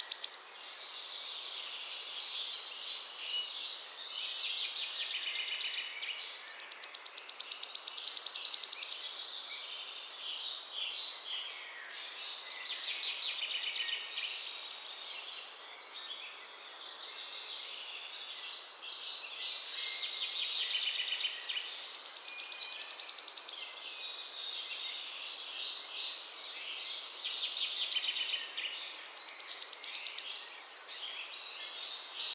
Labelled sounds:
Wood Warbler (Phylloscopus sibilatrix)